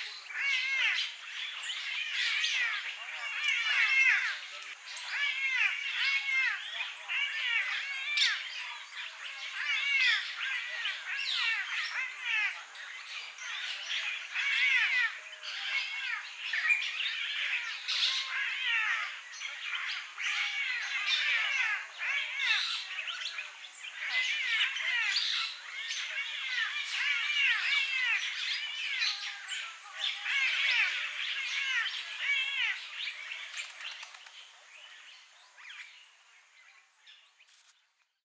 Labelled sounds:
Splendid Starling (Lamprotornis splendidus)
- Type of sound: song